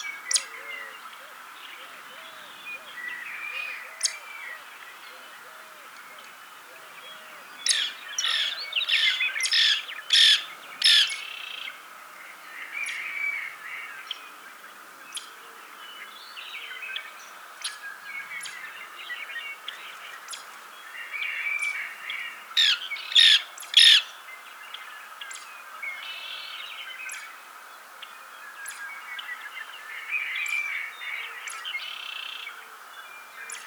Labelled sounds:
Lewis's Woodpecker (Melanerpes lewis)
- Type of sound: call